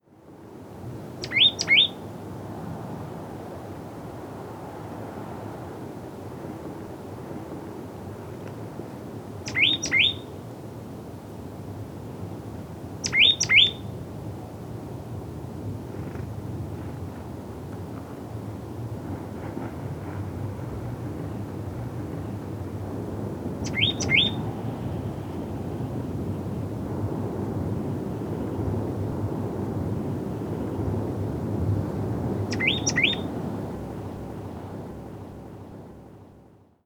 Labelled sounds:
Oak Titmouse (Baeolophus inornatus)
- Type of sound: song
- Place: Joshua Tree National Park, (Hidden Valley), California, United States
- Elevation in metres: 1300
- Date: 2017-02-16 09:58